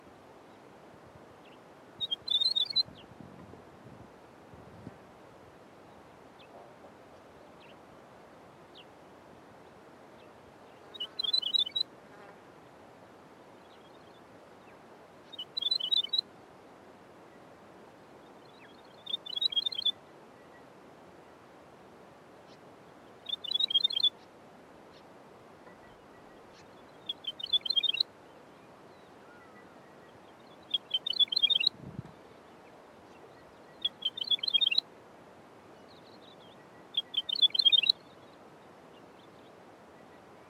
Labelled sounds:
Large-billed Lark (Galerida magnirostris)
- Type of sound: song
- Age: adult
- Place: Aberdeen Plain, Western District, Eastern Cape, South Africa
- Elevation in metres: 480
- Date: 2020-03-15 06:30
- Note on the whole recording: Bird singing in the early morning from a fence post surrounded to flat open plains in the southern Karoo in late summer